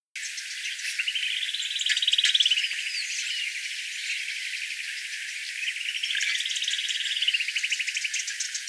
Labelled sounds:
Banded Parisoma (Curruca boehmi)
- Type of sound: song
- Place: Bariadi, Shinyanga Region, Tanzania
- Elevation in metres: 1700
- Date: 2018-06-11 10:30